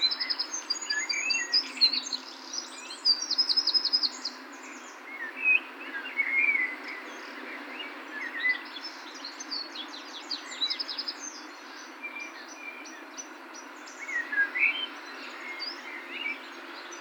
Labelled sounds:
Common Blackbird (Turdus merula)